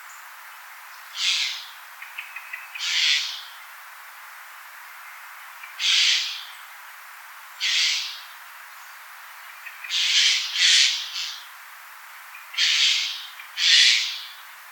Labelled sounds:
Eurasian Jay (Garrulus glandarius)
- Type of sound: call
- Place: Laakdal, Antwerpen, Vlaanderen, Belgium
- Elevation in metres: 40
- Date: 2017-11-06 14:50
- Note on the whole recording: At least 3 birds calling. Distance up to 50m